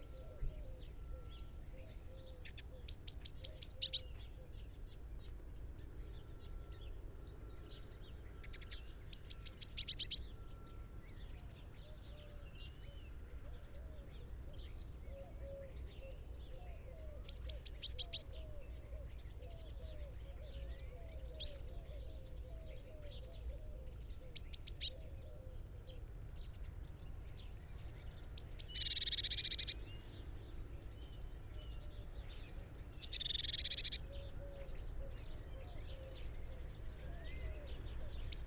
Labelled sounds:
Eurasian Blue Tit (Cyanistes caeruleus)
- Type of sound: call